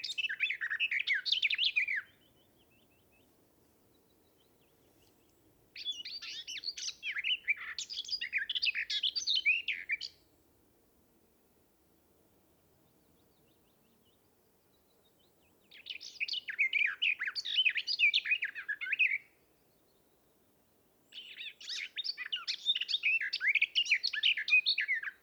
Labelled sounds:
Garden Warbler (Sylvia borin)
- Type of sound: song